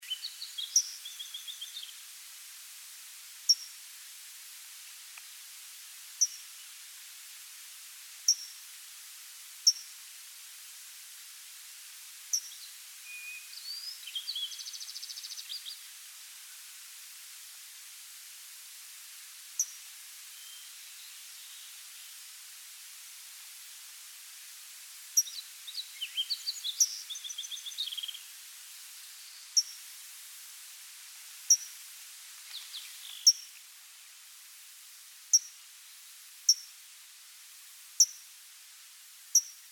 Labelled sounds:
Thick-billed Fox Sparrow (Passerella megarhyncha)
- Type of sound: call
- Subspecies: stephensi
- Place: Bluff Lake, San Bernardino Mountains, San Bernardino, California, United States
- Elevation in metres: 2300
- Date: 1995-06-22
- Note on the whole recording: Individual No 4 recorded today